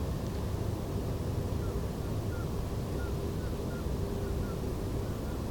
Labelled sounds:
Common Scoter (Melanitta nigra)
- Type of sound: nocturnal flight call
- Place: Arrondissement de Caen (near Feuguerolles-Bully), Calvados, Normandie, France
- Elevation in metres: 60
- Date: 2021-10-13 20:45